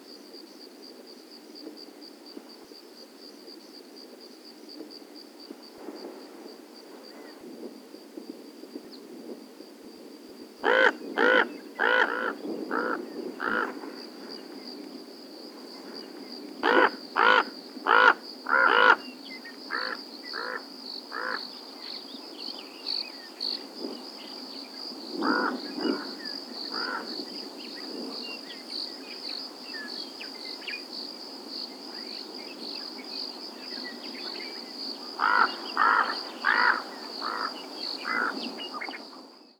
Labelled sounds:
Northern Raven (Corvus corax)
- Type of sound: call